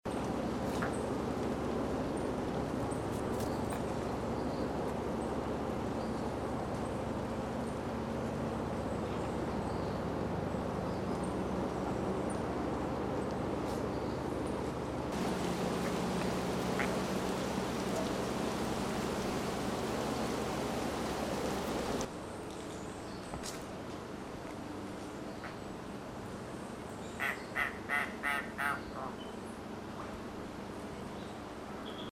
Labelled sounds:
Mangrove Cuckoo (Coccyzus minor)
- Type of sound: call, song
- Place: Humacao Nature Reserve, Puerto Rico
- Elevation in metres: 1
- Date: 2009-04-03 10:35
- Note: Response to playback from two individuals (one off-mic) in mangrove swamp edge. Quiet 'kuk' notes at 1 and 16 sec, then longer series at 27 sec